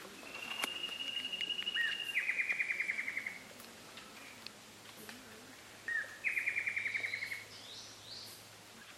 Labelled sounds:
Blackish Antbird (Cercomacroides nigrescens)
- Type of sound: song
- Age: adult
- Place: Feliz Natal, Fazenda Bahia, Mato Grosso, Brazil
- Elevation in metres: 360
- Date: 2023-02-22 9:29
- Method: in the hand